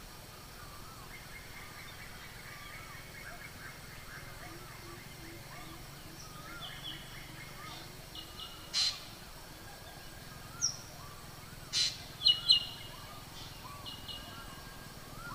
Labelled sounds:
Black Drongo (Dicrurus macrocercus)
- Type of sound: call